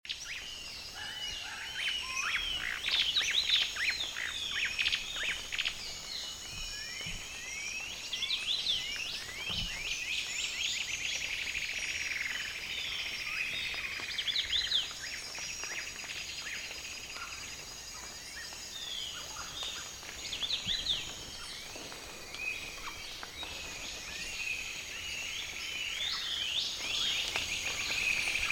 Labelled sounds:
Cinereous Antshrike (Thamnomanes caesius)
- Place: PNN Chiribiquete, cunaré- Amú, Colombia
- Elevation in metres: 350
- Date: 2001-01-02